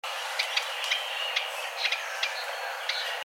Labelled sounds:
Radde's Warbler (Phylloscopus schwarzi)
- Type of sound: call
- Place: Tambon Nam Nao, Amphoe Nam Nao, Chang Wat Phetchabun, Thailand
- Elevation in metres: 850
- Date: 2017-02-10 06:30